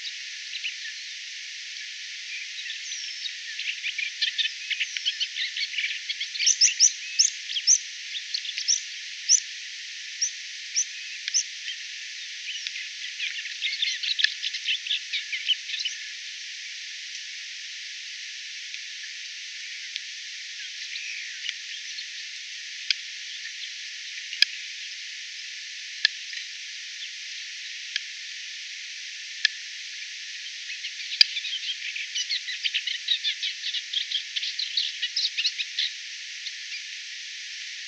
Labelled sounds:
Moustached Warbler (Acrocephalus melanopogon)
- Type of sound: song